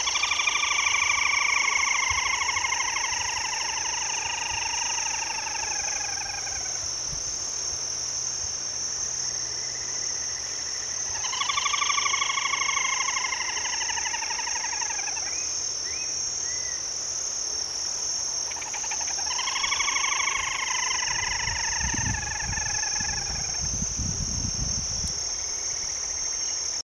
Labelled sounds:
Black-banded Crake (Laterallus fasciatus)
- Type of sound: call